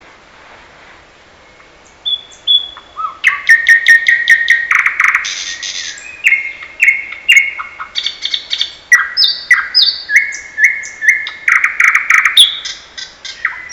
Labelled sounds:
Thrush Nightingale (Luscinia luscinia)
- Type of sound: song
- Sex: male
- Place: Proletarsky, Russian Federation
- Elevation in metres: 150
- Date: 2010-06-03